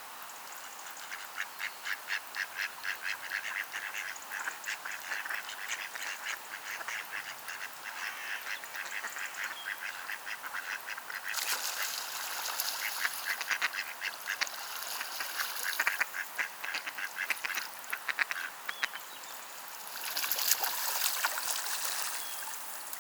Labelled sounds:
Mallard (Anas platyrhynchos)